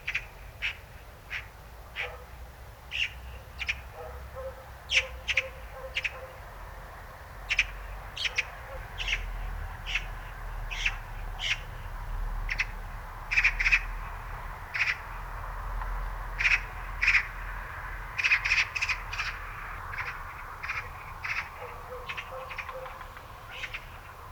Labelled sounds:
Eurasian Magpie (Pica pica)
- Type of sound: call